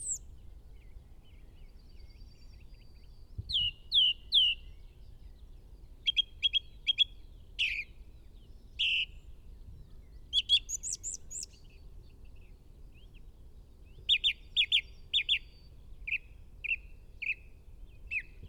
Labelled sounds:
Song Thrush (Turdus philomelos)
- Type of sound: song